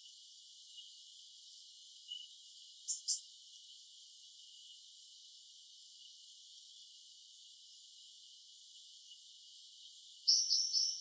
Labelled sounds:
Hawfinch (Coccothraustes coccothraustes)